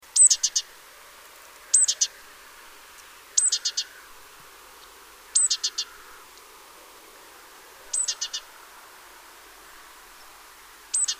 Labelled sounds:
Great Tit (Parus major)
- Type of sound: imitation, song
- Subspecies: major
- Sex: male
- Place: Konstancin-Jeziorna (near Parcela-Obory), Piaseczno County, Masovian Voivodeship, Poland
- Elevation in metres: 90
- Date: 2013-03-17 15:00
- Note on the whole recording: Antagonistic song using in first part mimicry of Eurasian Tree Sparrow (Passer montanus), near this territory of Great tits was one from biggest concentration of wintering Tree Sparrows in lowland Poland – from 1200 to 200 birds throughout the winter. In this case directed to male in competition for roosting/nesting hole